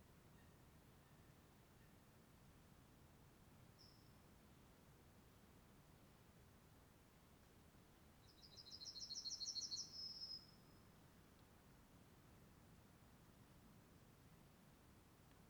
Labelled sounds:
Yellowhammer (Emberiza citrinella)
- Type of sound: song